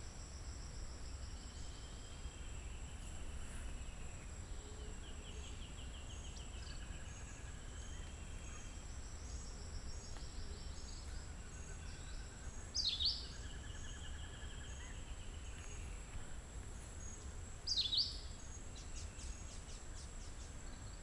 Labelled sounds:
Lesser Greenlet (Pachysylvia decurtata)
- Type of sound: song